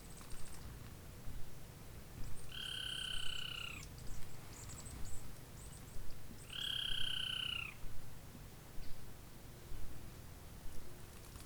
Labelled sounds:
Pale-bellied Tapaculo (Scytalopus griseicollis)
- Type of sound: call, song
- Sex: male
- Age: adult
- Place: Reserva Guaquira, Vereda Pueblo Nuevo, Ubaque, Cundinamarca, Colombia
- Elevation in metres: 2800
- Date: 2020-01-06 07:30
- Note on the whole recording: Male heard on forest edge of high andean forest singing from the ground and making songs probably with a territorial function